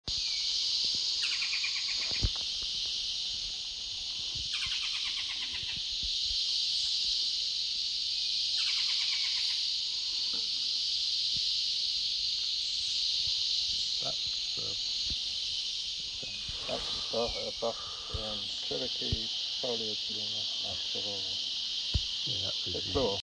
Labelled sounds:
Chiriqui Foliage-gleaner (Automolus exsertus)
- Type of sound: song
- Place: El Chorogo, Puerto Armuelles, Chiriquí, Panama
- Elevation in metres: 550
- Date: 2019-03-04 07:00